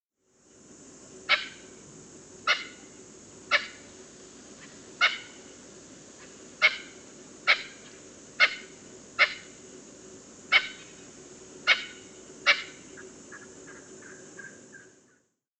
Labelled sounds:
Red-billed Spurfowl (Pternistis adspersus)
- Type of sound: call
- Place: Halali camp, Etosha National Park, Namibia
- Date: 2016-11-15 6:00